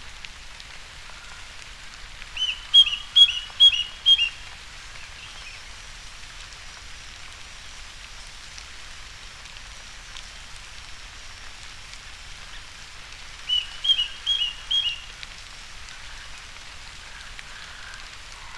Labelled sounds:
Willis's Antbird (Cercomacroides laeta)